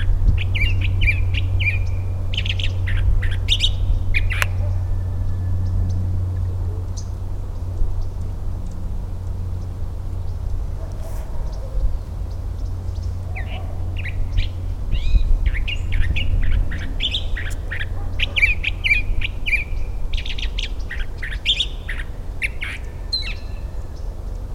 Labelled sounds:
California Thrasher (Toxostoma redivivum)
- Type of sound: song